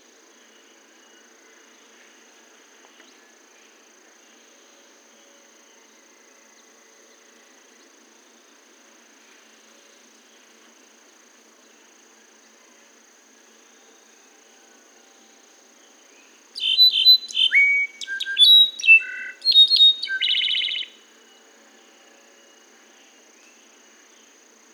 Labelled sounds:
Slate-colored Solitaire (Myadestes unicolor)
- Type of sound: song